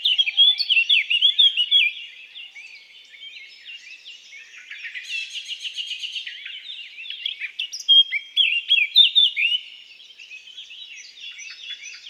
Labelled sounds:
Eurasian Blackcap (Sylvia atricapilla)
- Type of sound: song